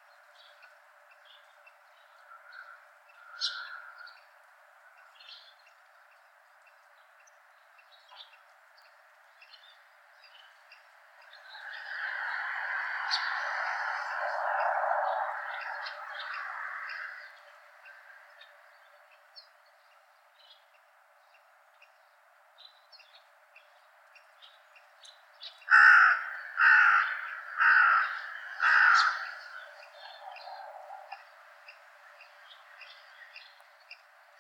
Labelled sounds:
Carrion Crow (Corvus corone)
- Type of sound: call